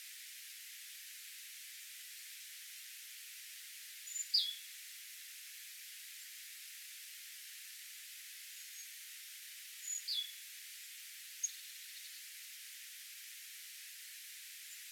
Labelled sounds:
Great Tit (Parus major)
- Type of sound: call